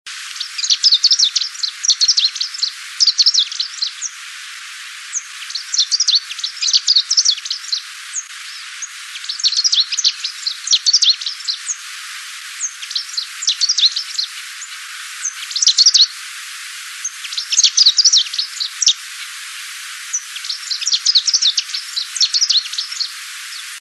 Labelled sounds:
Giant Conebill (Conirostrum binghami)
- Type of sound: song
- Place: La Quiñua, dept. Pasco, Peru
- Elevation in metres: 3780
- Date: 1997-09-12 11:15
- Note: Recorded with ME66 connected to my Hi8 videocam